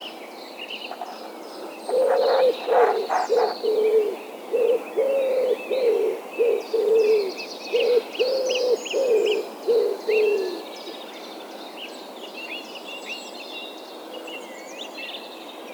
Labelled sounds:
Common Wood Pigeon (Columba palumbus)
- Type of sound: song
- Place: Augsburg, Siebentischwald, east Siebenbrunner Quellflur, Germany
- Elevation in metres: 500
- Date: 2014-03-18 09:30
- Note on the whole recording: In mixed forest; perched at top of tree, near a woodlane